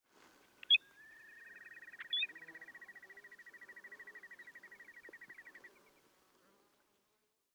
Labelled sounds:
American Golden Plover (Pluvialis dominica)
- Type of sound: alarm call
- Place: Nome, Nome Census Area, Alaska, United States
- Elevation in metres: 0
- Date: 2017-06-06 06:05